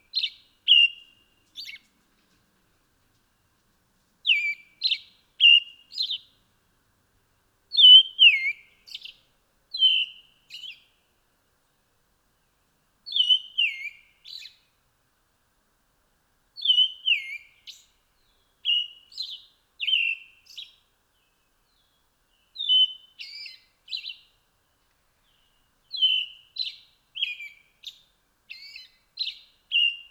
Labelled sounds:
American Robin (Turdus migratorius)
- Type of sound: song